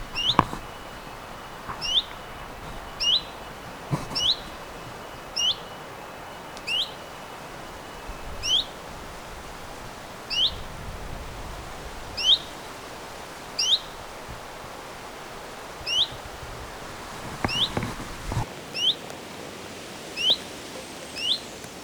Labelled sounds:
Common Redstart (Phoenicurus phoenicurus)
- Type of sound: call
- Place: Gedser, Danmarksgade, Denmark
- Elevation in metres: 5
- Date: 2016-08-14 07:59
- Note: Slightly edited (sudden noise cut out)